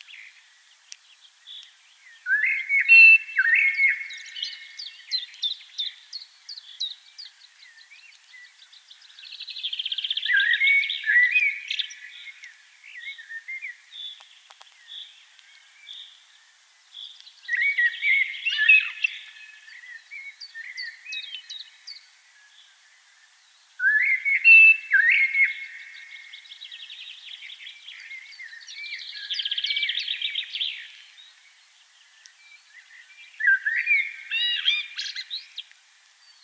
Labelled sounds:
Common Blackbird (Turdus merula)
- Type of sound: song